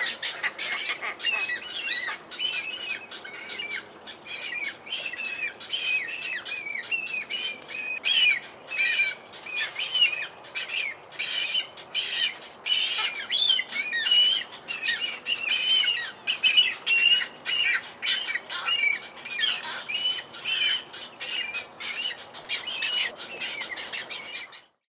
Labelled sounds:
Western Cattle Egret (Bubulcus ibis)
- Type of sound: begging call